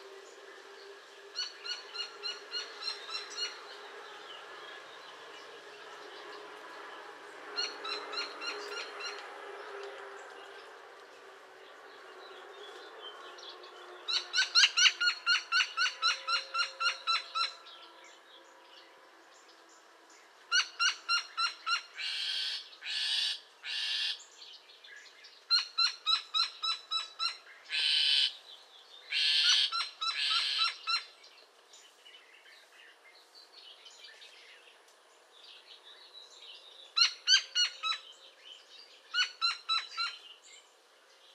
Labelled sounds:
Loggerhead Shrike (Lanius ludovicianus)
- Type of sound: call